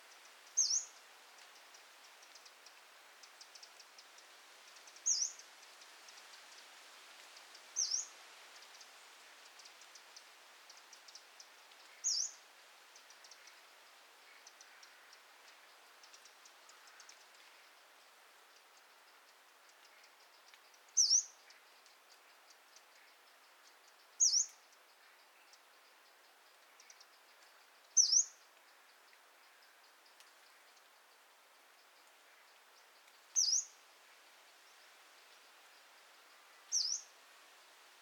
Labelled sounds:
Yellow-browed Warbler (Phylloscopus inornatus)
- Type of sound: call
- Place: Vicq-sur-Mer, Manche, Normandie, France
- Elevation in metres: 70
- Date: 2020-11-03 10:30